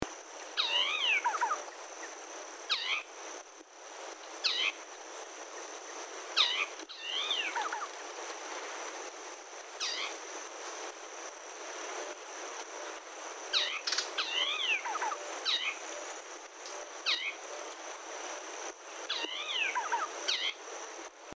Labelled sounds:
Moustached Wren (Pheugopedius genibarbis)
- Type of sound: call
- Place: Alto Alegre do Pindaré, Maranhao, Brazil
- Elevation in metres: 20
- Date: 2011-07-21 07:30